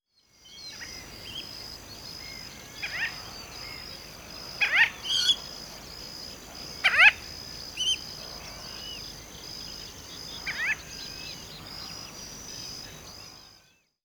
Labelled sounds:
Gull-billed Tern (Gelochelidon nilotica)
- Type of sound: flight call
- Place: Marjal dels Moros (Sagunt), Valencia, Comunidad Valenciana, Spain
- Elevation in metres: 0
- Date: 2020-07-07 06:25
- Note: Grabado en un carrizal denso sobre lámina de agua